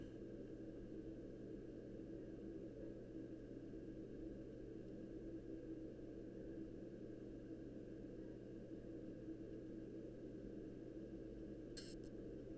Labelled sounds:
More-modest Plump Bush-cricket (Isophya modestior)
- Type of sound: calling song
- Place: Novi Sad - Frushka Gora hills, Serbia
- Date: 2007-06-18 00:00